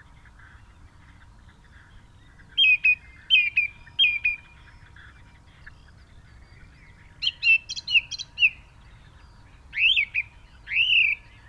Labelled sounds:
Song Thrush (Turdus philomelos)
- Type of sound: song